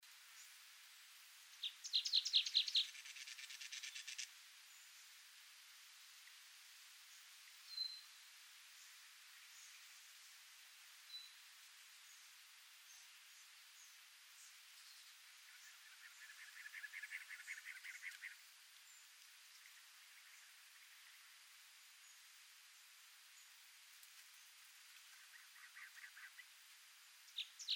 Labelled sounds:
Canyon Towhee (Melozone fusca)
- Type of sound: song
- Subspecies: mesoleuca
- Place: Portal, Arizona, United States
- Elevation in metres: 1400
- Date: 2011-09-09 11:26
- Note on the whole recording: a rather harsh sounding song; subsong?; div cut 2nd